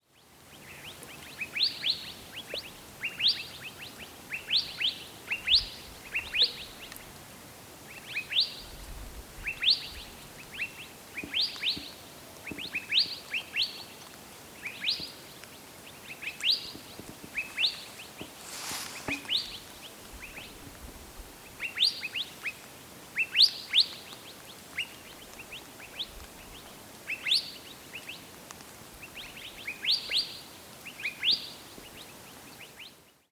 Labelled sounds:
Curve-billed Thrasher (Toxostoma curvirostre)
- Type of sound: call
- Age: adult
- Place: Saguaro NP - east, Pima Cty, Arizona, United States
- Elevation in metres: 900
- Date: 2018-10-12 7:10
- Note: natural vocalization of multiple birds, mostly 2-note calls